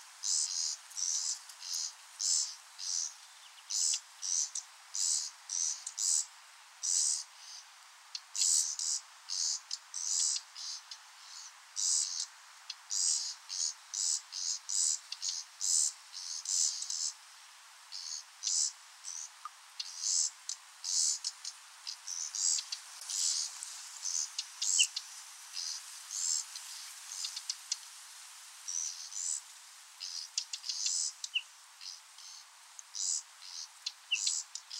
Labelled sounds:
Whinchat (Saxicola rubetra)